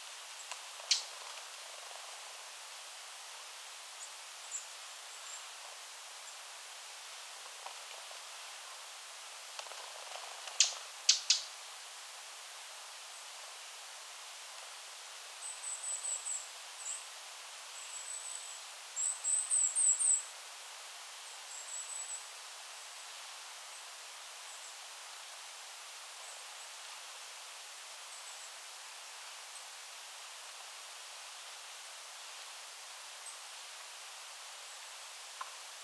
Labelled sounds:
Goldcrest (Regulus regulus)